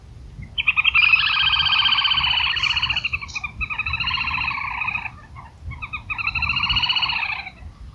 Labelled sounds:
Little Grebe (Tachybaptus ruficollis)
- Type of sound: song
- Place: Lattes, Hérault, Occitanie, France
- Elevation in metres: 0
- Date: 2020-09-04 12:04
- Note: Son traité avec Audacity : amplification, réduction du bruit Petit plan d'eau ceinturé en roselière dense Météo : ensoleillé, pas de vent